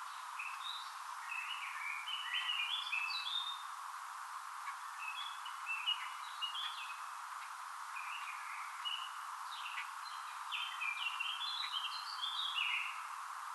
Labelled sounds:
Eurasian Blackcap (Sylvia atricapilla)
- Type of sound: song